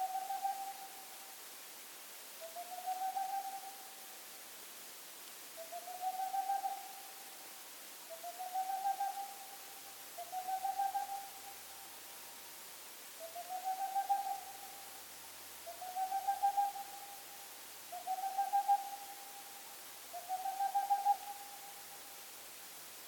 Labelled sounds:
Boreal Owl (Aegolius funereus)
- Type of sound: song